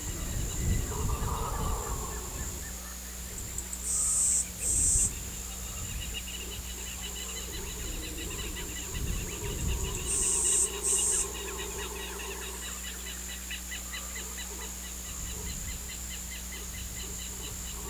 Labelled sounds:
Yellow-browed Sparrow (Ammodramus aurifrons)
- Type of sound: song